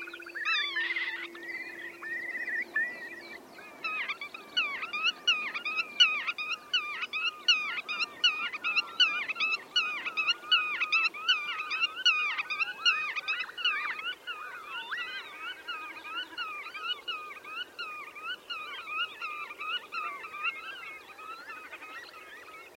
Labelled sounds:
Black-tailed Godwit (Limosa limosa)
- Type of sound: song